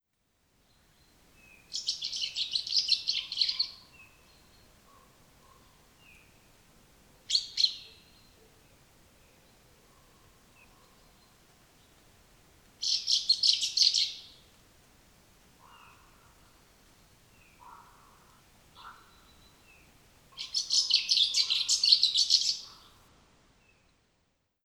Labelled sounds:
Common Chaffinch (Fringilla coelebs)
- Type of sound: subsong
- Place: Kåddis, Umeå, Västerbottens län, Sweden
- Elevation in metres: 60
- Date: 2022-07-28 07:00